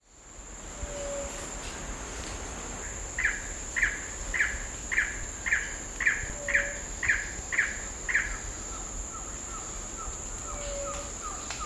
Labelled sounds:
Grey Antbird (Cercomacra cinerascens)
- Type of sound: call, song
- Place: Rio Grande forest reserve, Bolívar, Venezuela
- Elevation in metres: 160
- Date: 2015-02-06 00:00